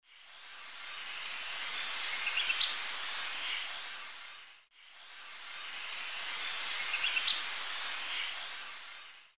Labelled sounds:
Purple-bibbed Whitetip (Urosticte benjamini)
- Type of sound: call
- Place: Pichincha: Mindo area, Ecuador
- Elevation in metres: 1400
- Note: Moore et al. 2013: Bird Sounds of Ecuador DVD. From perch. Looped once